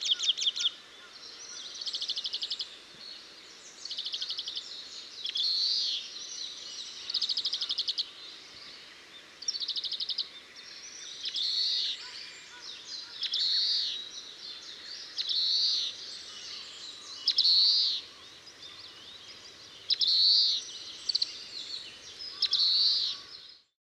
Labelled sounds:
Grey-capped Greenfinch (Chloris sinica)
- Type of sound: song